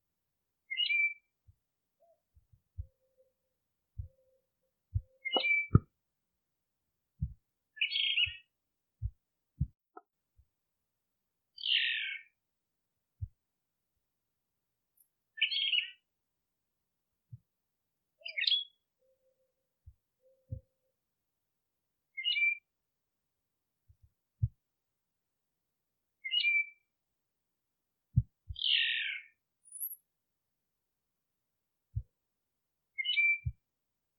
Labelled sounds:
Phainopepla (Phainopepla nitens)
- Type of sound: song
- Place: Barker Dam, Joshua Tree NP, California, United States
- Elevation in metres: 1300
- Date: 2017-04-30 07:00